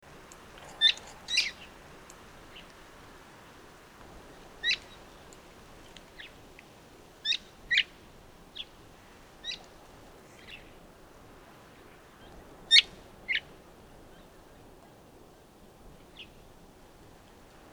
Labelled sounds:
Black-faced Woodswallow (Artamus cinereus)
- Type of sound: call
- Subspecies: melanops
- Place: Eulo Bore, Queensland, Australia
- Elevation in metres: 190
- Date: 2016-01-07 07:00
- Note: natural vocalizations; calls from two birds perching on tall snags in open mulga woodland